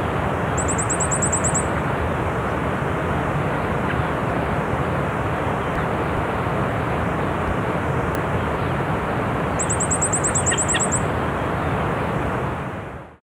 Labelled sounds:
Fawn-breasted Tanager (Pipraeidea melanonota)